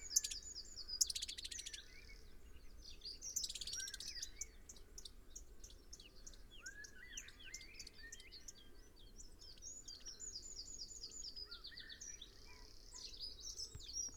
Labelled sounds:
Yellowhammer (Emberiza citrinella)
- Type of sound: call